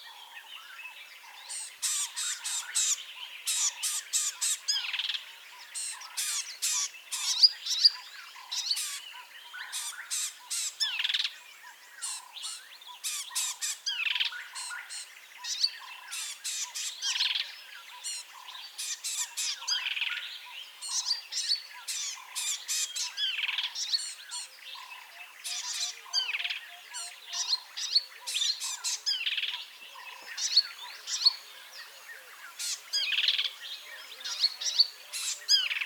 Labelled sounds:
Rattling Cisticola (Cisticola chiniana)
- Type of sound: song